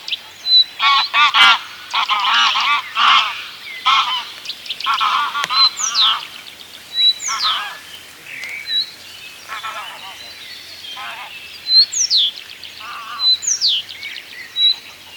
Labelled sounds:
Blyth's Reed Warbler (Acrocephalus dumetorum)
- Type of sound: song